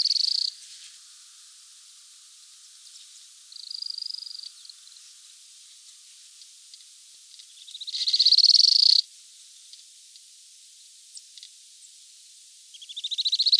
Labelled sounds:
Puna Canastero (Asthenes sclateri)
- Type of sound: song